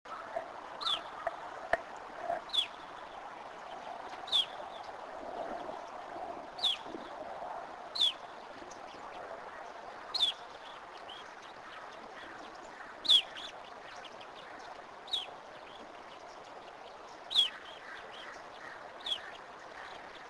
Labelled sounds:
Evening Grosbeak (Hesperiphona vespertina)
- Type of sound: call
- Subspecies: brooksi
- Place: UC Davis, CA, United States
- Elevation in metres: 15
- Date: 2011-02-20 07:30
- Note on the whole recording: two birds, male first, then female at 0:42; part of winter 2010-11 irruption into Calif lowlands